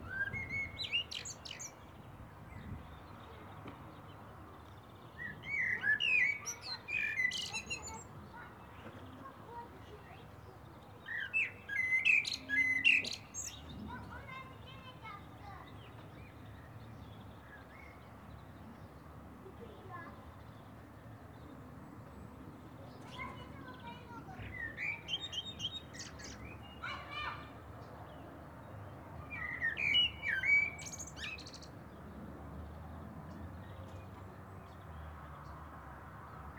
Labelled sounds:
Common Blackbird (Turdus merula)
- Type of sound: song